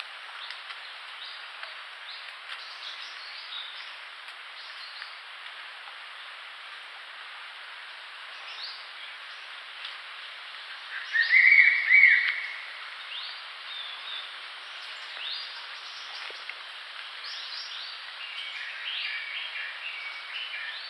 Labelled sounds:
Crested Serpent Eagle (Spilornis cheela)
- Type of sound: call